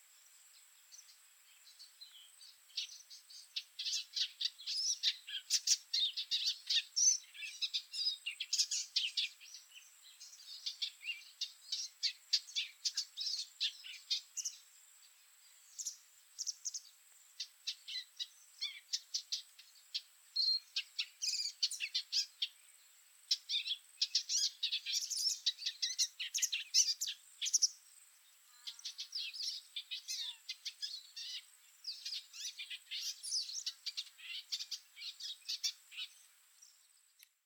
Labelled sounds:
Western Olivaceous Warbler (Iduna opaca)
- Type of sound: song